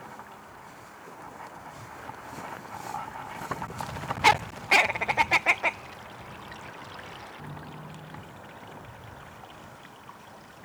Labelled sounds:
Willow Ptarmigan (Lagopus lagopus)
- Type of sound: flight call
- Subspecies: scotica
- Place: Corgarff, Aberdeenshire, Scotland, United Kingdom
- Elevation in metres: 750
- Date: 2022-10-01 10:09